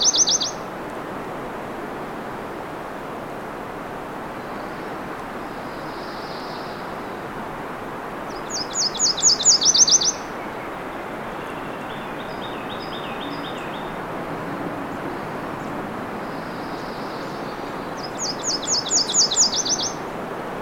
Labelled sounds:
Nashville Warbler (Leiothlypis ruficapilla)
- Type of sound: song